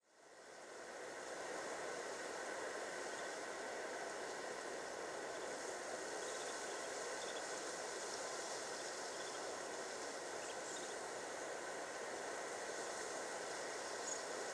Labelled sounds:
Snow Bunting (Plectrophenax nivalis)
- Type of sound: nocturnal flight call
- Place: Landsort, Nynäshamn Municipality, Stockholms län, Sweden
- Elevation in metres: 10
- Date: 2021-11-02 21:30